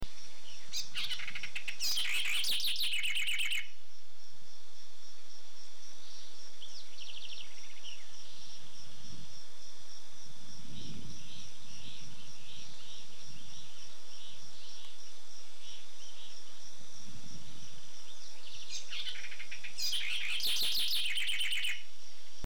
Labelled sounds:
House Wren (Troglodytes aedon)
- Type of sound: song
- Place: Reserva Ecológica de Guapiaçu, RJ, Brazil
- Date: 2006-10-03 11:15